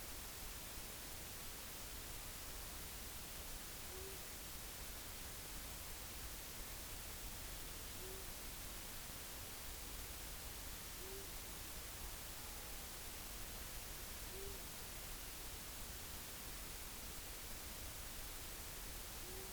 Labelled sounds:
Long-eared Owl (Asio otus)
- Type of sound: song